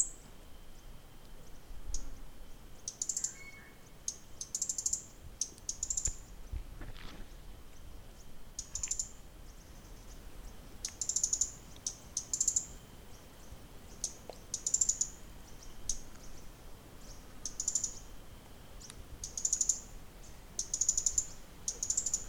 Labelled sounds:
Fire-breasted Flowerpecker (Dicaeum ignipectus)
- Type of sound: song